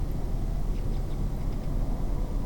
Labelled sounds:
Ring Ouzel (Turdus torquatus)
- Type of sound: nocturnal flight call
- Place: Arrondissement de Bourges (near Boulleret), Cher, Centre-Val de Loire, France
- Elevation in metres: 170
- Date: 2021-10-08 23:11
- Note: Hello, Don't sure between Turdus torquatus or T. pilaris... Help needed... Regards